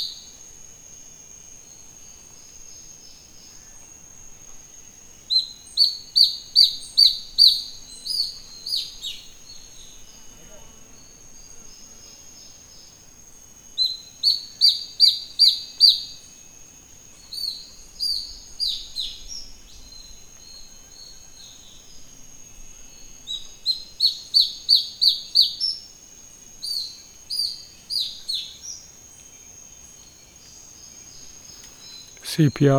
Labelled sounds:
Magdalena Antbird (Sipia palliata)
- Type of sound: song